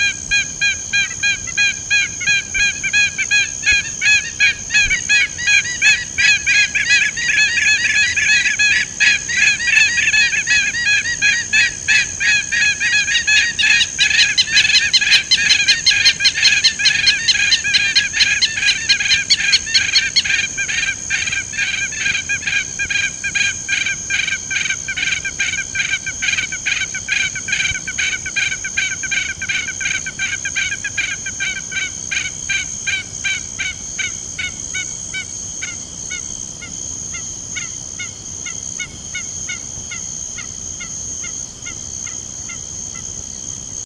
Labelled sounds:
Double-striped Thick-knee (Burhinus bistriatus)
- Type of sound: protesting presence of birder!